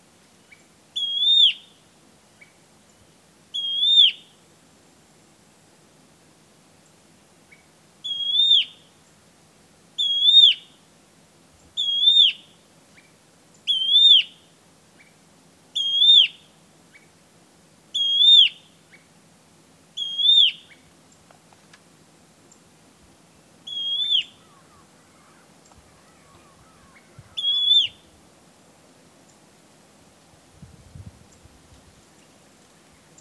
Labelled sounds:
Stripe-backed Antbird (Myrmorchilus strigilatus)
- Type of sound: call